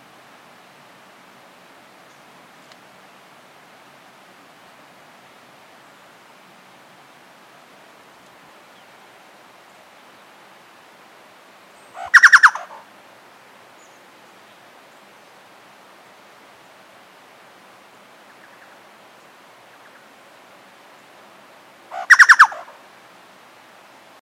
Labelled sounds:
Chucao Tapaculo (Scelorchilus rubecula)